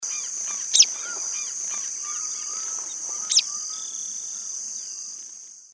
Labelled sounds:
Yellowish Pipit (Anthus lutescens)
- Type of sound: call
- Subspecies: lutescens
- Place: Aquidauana, MS. Fazenda Aguapé, Brazil
- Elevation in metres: 128
- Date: 2004-07-15 07:48
- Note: Same bird. On the ground